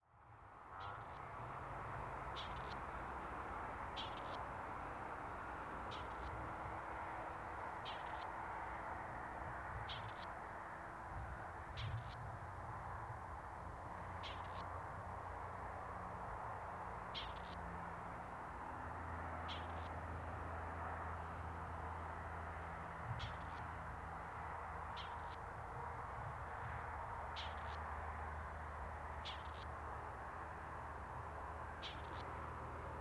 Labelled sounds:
Grey Partridge (Perdix perdix)
- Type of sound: song
- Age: adult
- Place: Ludwigsburg (near Eberdingen), Stuttgart, Baden-Württemberg, Germany
- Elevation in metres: 320
- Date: 2023-04-04 20:57
- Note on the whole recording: Schönbühlhof: Feldflur 2 Re-BW-261 / SNW_45 (MsB-Re). Songster competing with traffic noise of national road B10. Recording set Monitoring seltener Brutvögel - Rebhuhn Perdix perdix